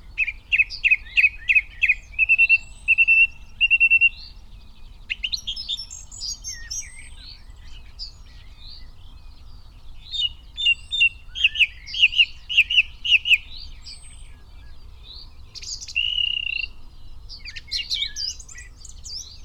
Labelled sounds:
Song Thrush (Turdus philomelos)
- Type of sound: song